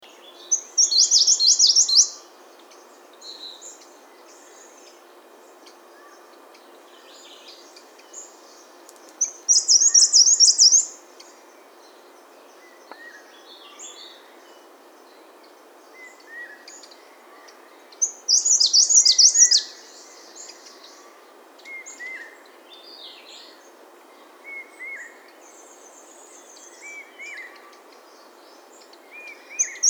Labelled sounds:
Blyth's Leaf Warbler (Phylloscopus reguloides)
- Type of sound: song
- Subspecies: assamensis
- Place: Mishmi Hills, rd up to Muyudia hotel, Arunachal Pradesh, India
- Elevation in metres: 1900
- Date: 2013-04-09 10:26
- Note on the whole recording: [subspecies ID based on location]